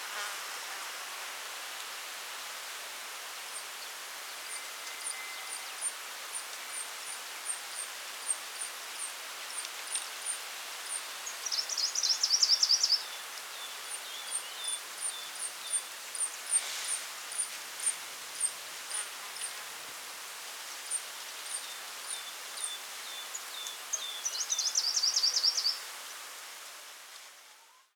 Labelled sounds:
Buff-barred Warbler (Phylloscopus pulcher)